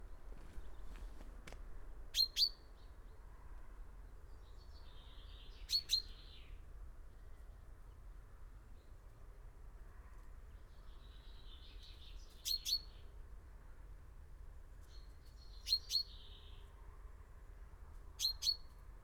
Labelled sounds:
Common Chaffinch (Fringilla coelebs)
- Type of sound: call, song
- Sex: male
- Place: Ryedale (near West Lutton), North Yorkshire, England, United Kingdom
- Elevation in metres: 100
- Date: 2015-02-11 08:18